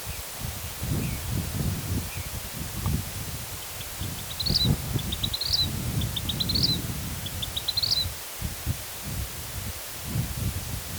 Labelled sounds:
Vermilion Flycatcher (Pyrocephalus obscurus)
- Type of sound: song
- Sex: male
- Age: adult
- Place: Mono Mills, Mono County, California, United States
- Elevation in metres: 2200
- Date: 2022-06-26 09:00
- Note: Audio-Technica ATR 6550 mic tascam DR-05 Audacity